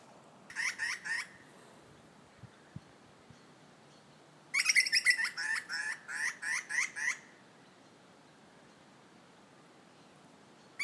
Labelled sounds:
Grey Butcherbird (Cracticus torquatus)
- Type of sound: call, song
- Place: Armidale Region, New South Wales, Australia
- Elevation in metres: 1100
- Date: 2015-04-08 09:30